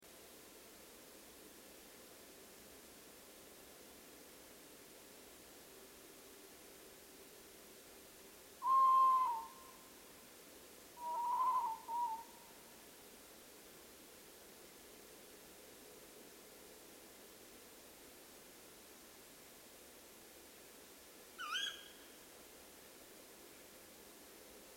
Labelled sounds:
Tawny Owl (Strix aluco)
- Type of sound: song
- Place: Lheebroekerzand, Drenthe, Netherlands
- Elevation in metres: 8
- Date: 2009-03-18 06:00